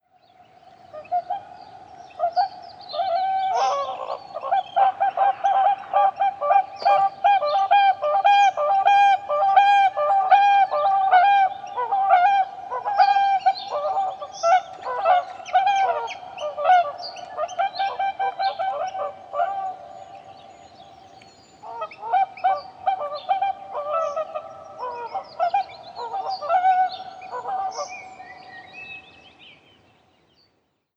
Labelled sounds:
Whooper Swan (Cygnus cygnus)
- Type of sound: call
- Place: Norum, Robertsfors Ö, Robertsfors Municipality, Västerbottens län, Sweden
- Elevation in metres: 0
- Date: 2022-06-26 04:00